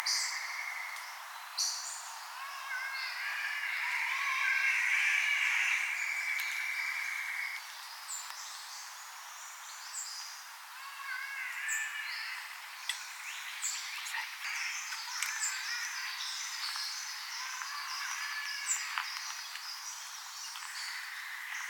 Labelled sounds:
Green Catbird (Ailuroedus crassirostris)
- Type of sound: song
- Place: Manorina, D'Aguilar National Park (near Mount Nebo), Moreton Bay Region, Queensland, Australia
- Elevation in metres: 480
- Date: 2023-09-30 07:30